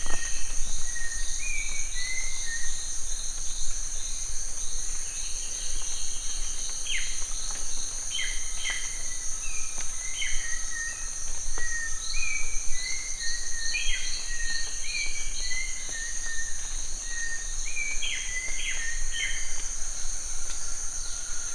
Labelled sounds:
Yellow-backed Oriole (Icterus chrysater)
- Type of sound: song
- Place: Pipeline Road, Soberania National Park, Panama
- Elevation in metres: 70
- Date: 2018-07-03 06:35
- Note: Probably the same bird as in XC429203